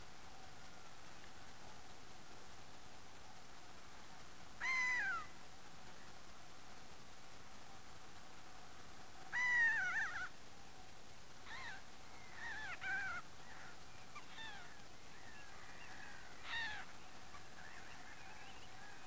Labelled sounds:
Black-headed Gull (Chroicocephalus ridibundus)
- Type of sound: call, flight call
- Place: Tacumshin Lake (East End), County Wexford, Ireland
- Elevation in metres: 0
- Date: 2023-08-23 06:00